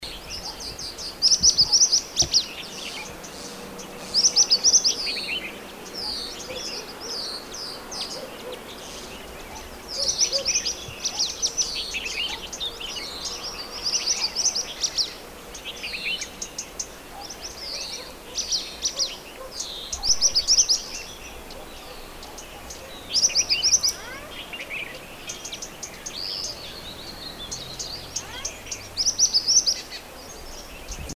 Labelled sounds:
Bar-winged Flycatcher-shrike (Hemipus picatus)
- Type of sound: call, song
- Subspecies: capitalis
- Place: Bhowali, Uttarakhand, India
- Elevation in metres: 1500
- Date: 2011-03-01
- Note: Five birds foraging in pine and deciduous forest